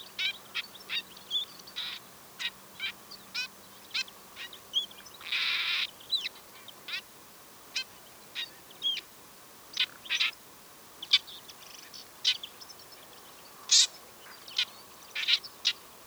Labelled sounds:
Trumpeter Finch (Bucanetes githagineus)
- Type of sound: song